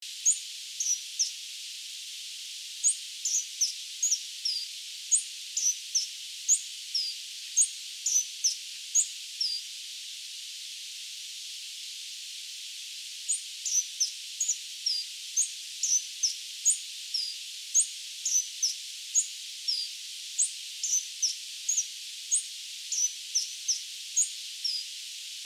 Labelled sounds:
White-bellied Hummingbird (Elliotomyia chionogaster)
- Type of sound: call, song
- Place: Lamay, Peru
- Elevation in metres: 3060
- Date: 2010-01-15 08:00